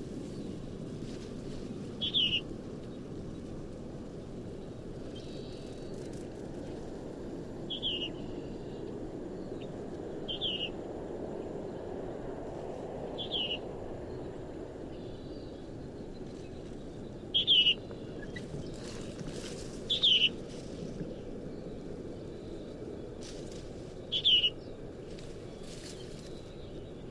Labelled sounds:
Grey-crowned Yellowthroat (Geothlypis poliocephala)
- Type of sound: call